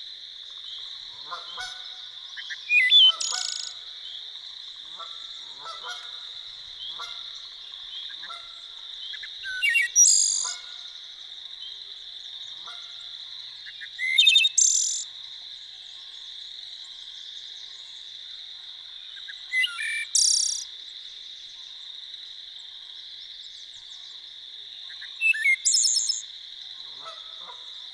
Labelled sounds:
Wood Thrush (Hylocichla mustelina)
- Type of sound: song